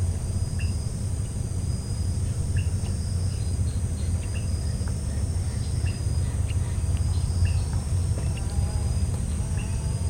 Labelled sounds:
Wattled Jacana (Jacana jacana)
- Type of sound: song